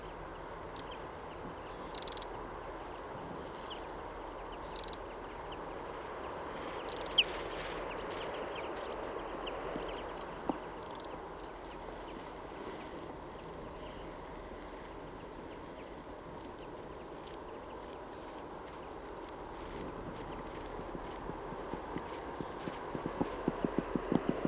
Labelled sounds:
Common Reed Bunting (Emberiza schoeniclus)
- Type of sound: flight call
- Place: Armorique Natural Regional Park (near Ouessant), Finistère, Bretagne, France
- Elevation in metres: 30
- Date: 2018-10-30 09:00